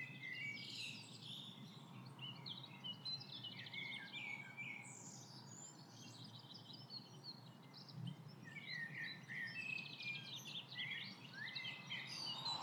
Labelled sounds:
Common Blackbird (Turdus merula)
- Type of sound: song